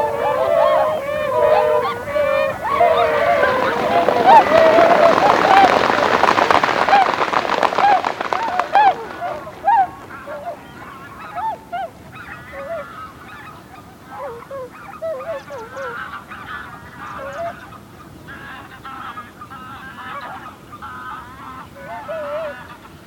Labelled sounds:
Tundra Swan (Cygnus columbianus)